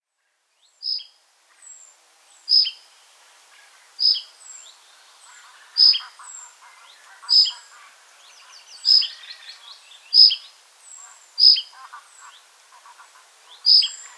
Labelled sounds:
Common Reed Bunting (Emberiza schoeniclus)
- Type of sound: call
- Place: Dønna, Nordland, Norway
- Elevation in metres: 20
- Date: 2015-05-19 19:30